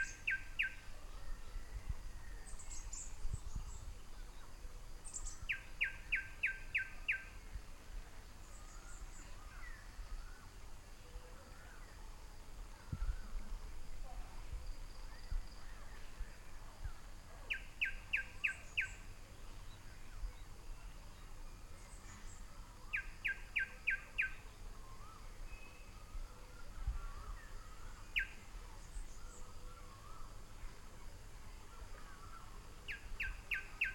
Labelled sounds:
Pin-striped Tit-Babbler (Mixornis gularis)